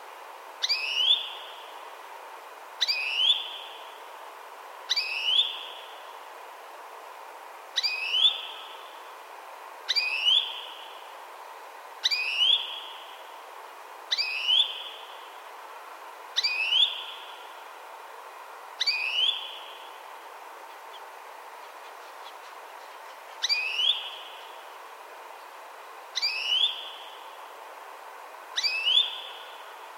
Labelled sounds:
European Greenfinch (Chloris chloris)
- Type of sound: call